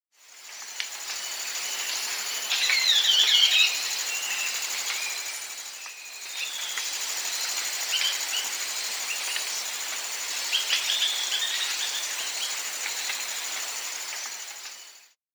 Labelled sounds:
Tawny-crowned Greenlet (Tunchiornis ochraceiceps)
- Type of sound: call
- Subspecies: bulunensis
- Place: Esmeraldas: Playa de Oro, village and vicinity, Río Santiago, Ecuador
- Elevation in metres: 70
- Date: 1997-04-22
- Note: Moore et al. 2013: Bird Sounds of Ecuador DVD Pair. Interval shortened